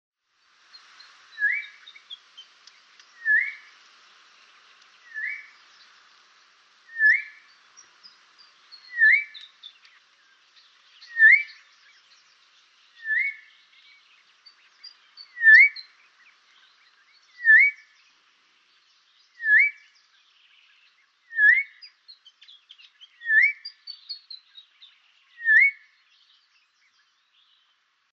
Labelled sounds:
Southern Boubou (Laniarius ferrugineus)
- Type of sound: song
- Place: Mkhuze Game Reserve, Kwazulu-Natal, South Africa
- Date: 2014-11-03 11:00